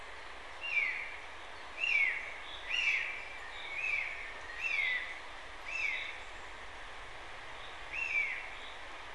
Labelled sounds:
Eurasian Jay (Garrulus glandarius)
- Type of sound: imitation, mimicry/imitation
- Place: Bieszczady Mts., Gmina Cisna, leski, Podkarpackie Voivodeship, Poland
- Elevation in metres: 650
- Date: 2020-05-07 7:30